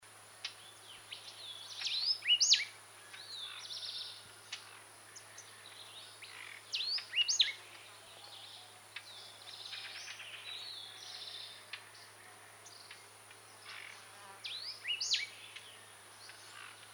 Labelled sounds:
Happy Wren (Pheugopedius felix)
- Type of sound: short song phrases
- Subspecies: sonorae
- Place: San Jose de Pimas, Sonora, Mexico
- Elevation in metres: 400